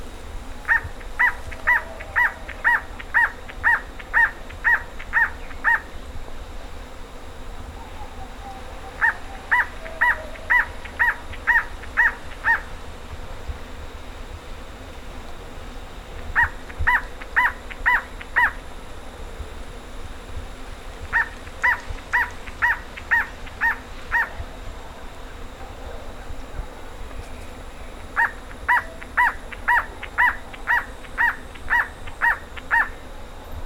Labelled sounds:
Rio Branco Antbird (Cercomacra carbonaria)
- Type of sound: song
- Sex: male
- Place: Boa Vista, Boa Vista, Roraima, Brazil
- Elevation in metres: 70
- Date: 2017-01-27 17:00